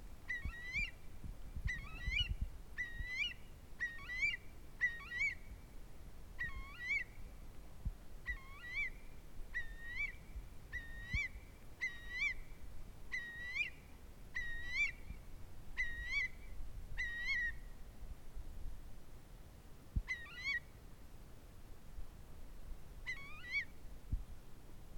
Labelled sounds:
Eurasian Curlew (Numenius arquata)
- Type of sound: alarm call